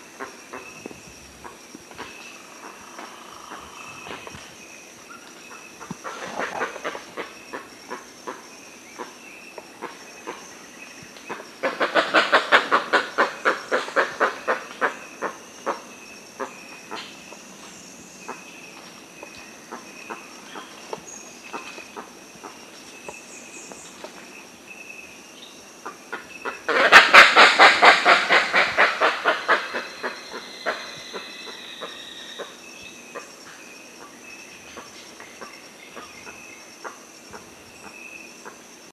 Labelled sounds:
Rusty-margined Guan (Penelope superciliaris)